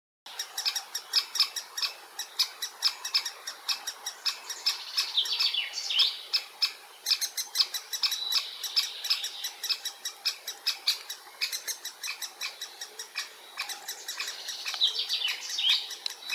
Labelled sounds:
Great Spotted Woodpecker (Dendrocopos major)
- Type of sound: begging call, call
- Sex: male
- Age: adult, nestling
- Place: Saarpfalz-Kreis (near Gersheim), Moselle, Saarland, Germany
- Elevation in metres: 220
- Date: 2021-06-21 13:23
- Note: Nestling chirps from brood cavity in willow, adult male approaches with pieces of cherryin beak and utters kix calls